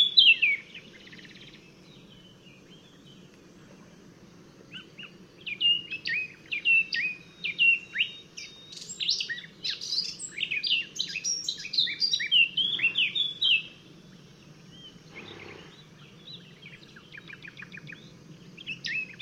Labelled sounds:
Eurasian Blackcap (Sylvia atricapilla)
- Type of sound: song